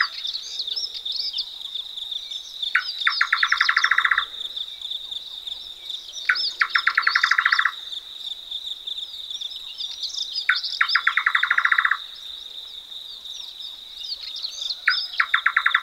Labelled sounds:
Madagascar Nightjar (Caprimulgus madagascariensis)
- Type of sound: song